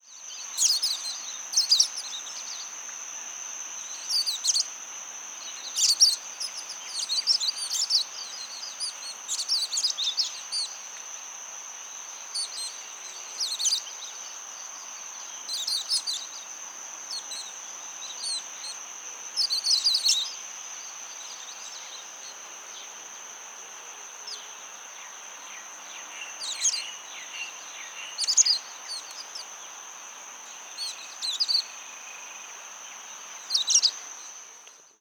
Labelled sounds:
Reunion Grey White-eye (Zosterops borbonicus)
- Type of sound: song
- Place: Etang du Gol, Saint-Louis, Reunion Island, France
- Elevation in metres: 10
- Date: 2017-09-22 18:05
- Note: A group of 3-4 birds. I called it song because I don't know how to call it. Mostly heard in the evenings. High-pass filtered (2000Hz, 6dB)